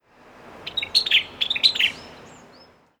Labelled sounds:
Common Bulbul (Pycnonotus barbatus)
- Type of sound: song
- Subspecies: barbatus
- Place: Bizerte, Bizerte North, Gouvernorat de Bizerte, Tunisia
- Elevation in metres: 10
- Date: 2016-02-02 11:05